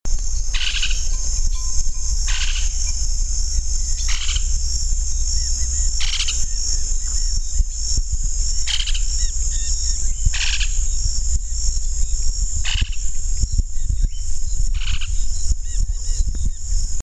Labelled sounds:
Ringed Kingfisher (Megaceryle torquata)
- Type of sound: song
- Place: Alto Alegre do Pindaré, Maranhao, Brazil
- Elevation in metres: 20
- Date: 2011-07-08 08:30